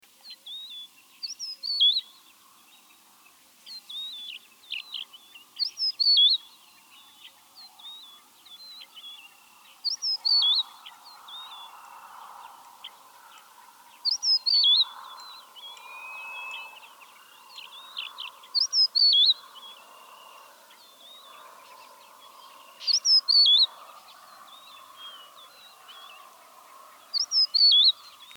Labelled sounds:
Rufous-naped Lark (Mirafra africana)
- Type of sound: song
- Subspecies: transvaalensis
- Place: Faan Meintjes Nature Reserve (near Klerksdorp), Southern DC, North West, South Africa
- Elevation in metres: 1400
- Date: 2019-10-28 06:22